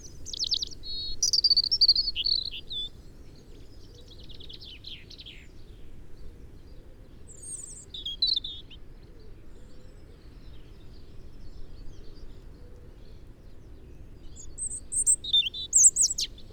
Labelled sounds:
European Robin (Erithacus rubecula)
- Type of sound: song